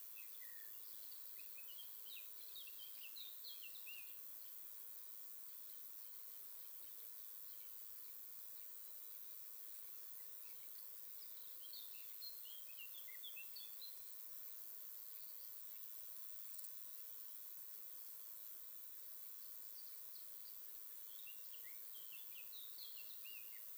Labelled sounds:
Eurasian Blackcap (Sylvia atricapilla)
- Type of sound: song